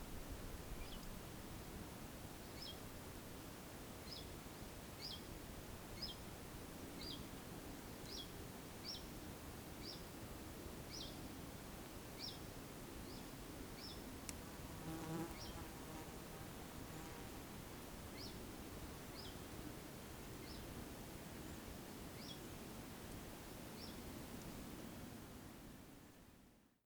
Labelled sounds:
Common Chiffchaff (Phylloscopus collybita)